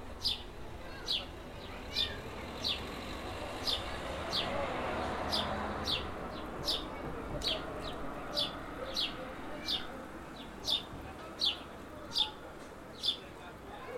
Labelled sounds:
House Sparrow (Passer domesticus)
- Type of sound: call